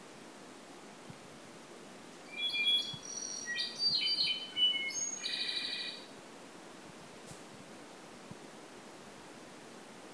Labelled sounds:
Slate-colored Solitaire (Myadestes unicolor)
- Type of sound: song
- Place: Mogotón 1800 m, Nueva Segovia, Nicaragua
- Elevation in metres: 1900
- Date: 2020-05-11 17:00
- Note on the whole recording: Broadleaf cloud forest. Recording not modified